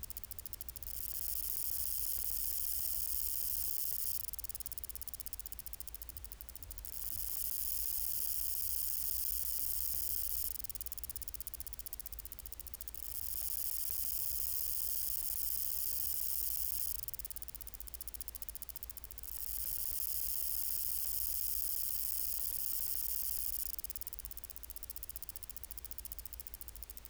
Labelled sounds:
Eurasian meadow katydid (Conocephalus dorsalis)
- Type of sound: calling song